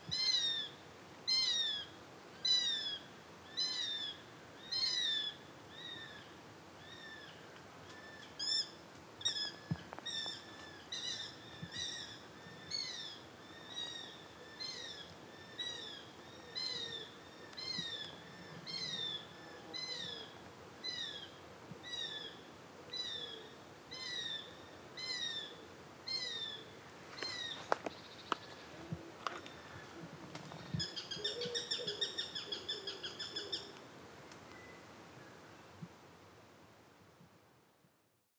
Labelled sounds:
Eurasian Sparrowhawk (Accipiter nisus)
- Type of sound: call